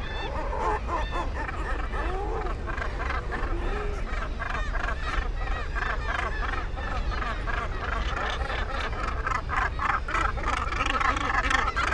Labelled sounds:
Northern Gannet (Morus bassanus)
- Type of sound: call